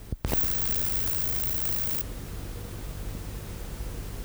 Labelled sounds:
Toothless Bush-cricket (Rhacocleis edentata)
- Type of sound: calling song
- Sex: male
- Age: adult
- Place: Lefkada, environs of Kalamitsi, Greece
- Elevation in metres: 200
- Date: 1986-07-31
- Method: studio recording
- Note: Filename: pted8602_125.wav; tape no.: R86-5; oder CH1308-11; reagiert auf Mundlaute